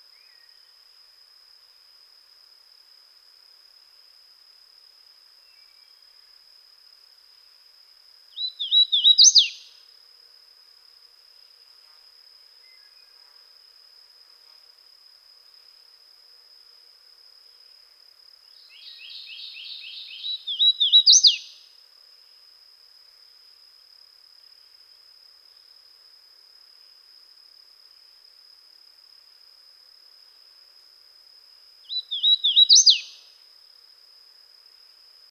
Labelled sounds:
Hooded Warbler (Setophaga citrina)
- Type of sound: song